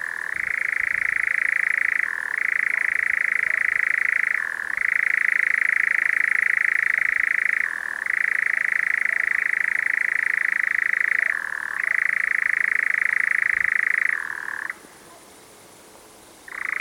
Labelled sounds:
European Nightjar (Caprimulgus europaeus)
- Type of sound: song